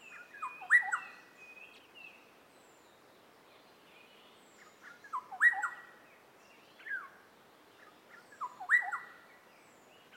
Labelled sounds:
Black-headed Oriole (Oriolus larvatus)
- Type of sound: song